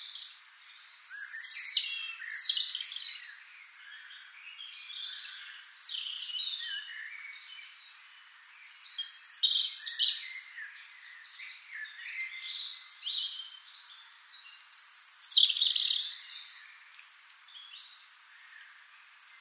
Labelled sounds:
European Robin (Erithacus rubecula)